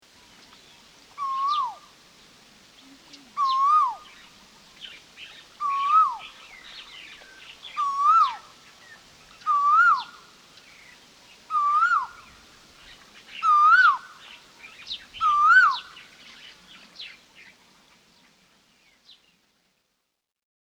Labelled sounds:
Asian Koel (Eudynamys scolopaceus)
- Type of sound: song
- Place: Ang Trapeang Thmaw, Cambodia
- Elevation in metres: 100